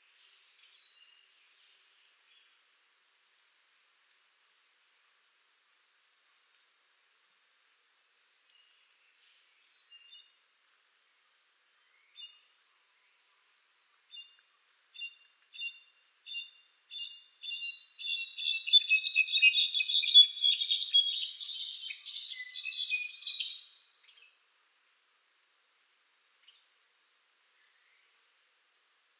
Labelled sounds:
Brown-backed Solitaire (Myadestes occidentalis)
- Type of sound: song